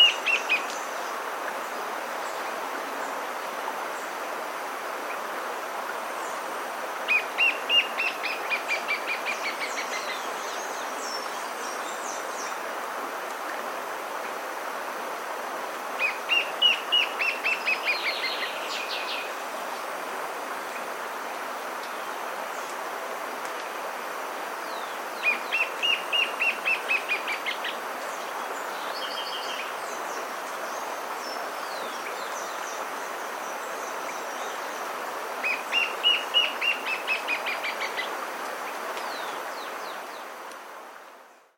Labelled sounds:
Parker's Antbird (Cercomacroides parkeri)
- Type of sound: song